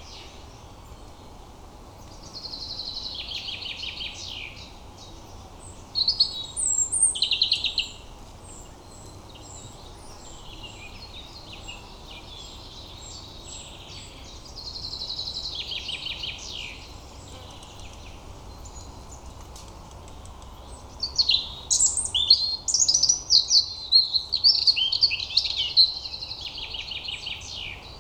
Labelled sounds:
European Robin (Erithacus rubecula)
- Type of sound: song